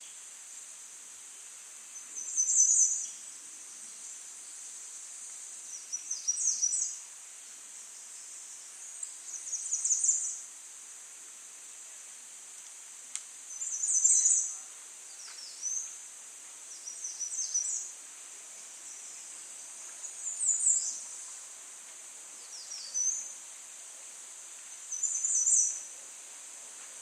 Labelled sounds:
American Redstart (Setophaga ruticilla)
- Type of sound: song
- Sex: male
- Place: Oak Hill, Davidson County, Tennessee, United States
- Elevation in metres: 240
- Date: 2015-05-08 08:30